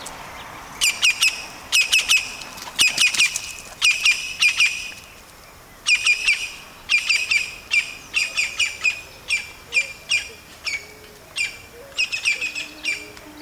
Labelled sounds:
Campo Flicker (Colaptes campestris)
- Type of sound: call
- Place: Campo Mourão, Paraná, Brazil
- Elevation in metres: 650
- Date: 2015-11-05 07:00